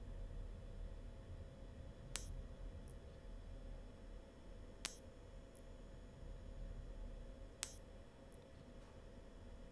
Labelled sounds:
Isophya rhodopensis
- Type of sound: calling song
- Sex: male
- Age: adult
- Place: Assenovgrad-Bachkovo vill., Bulgaria
- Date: 2007-06-01 19:50
- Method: studio recording